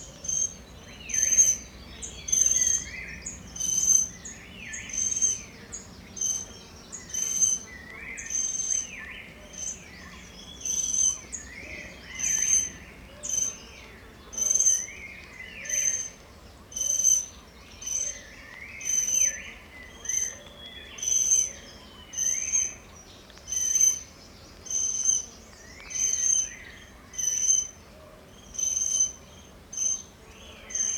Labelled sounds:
Rufous Sibia (Heterophasia capistrata)
- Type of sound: call